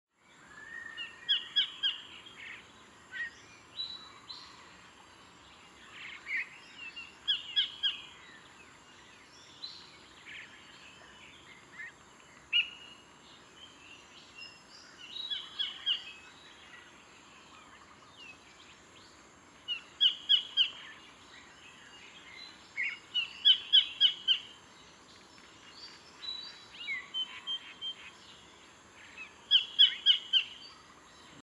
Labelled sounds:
Collared Kingfisher (Todiramphus chloris)
- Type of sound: song
- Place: Kuala Selangor, Selangor, Malaysia
- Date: 2014-06-09 08:30